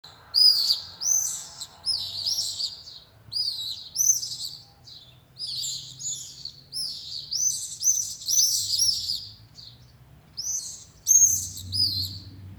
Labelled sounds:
Pallid Swift (Apus pallidus)
- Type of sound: call
- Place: Alqueidão da Serra, Porto de Mós, Leiria, Portugal
- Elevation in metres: 300
- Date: 2018-08-02 18:00